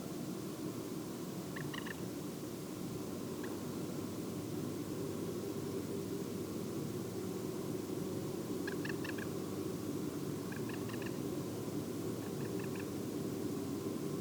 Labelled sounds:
Common Moorhen (Gallinula chloropus)
- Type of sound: flight call, nocturnal flight call
- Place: La Chapelle-Vendômoise, Loir-et-Cher, Centre-Val de Loire, France
- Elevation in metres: 120
- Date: 2021-02-27 01:00